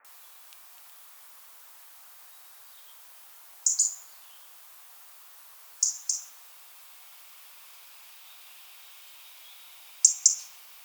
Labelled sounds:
European Robin (Erithacus rubecula)
- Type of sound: call
- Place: Arnhem, Arnhem, Gelderland, Netherlands
- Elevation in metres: 10
- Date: 2019-11-08 07:15
- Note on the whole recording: three different stationary calls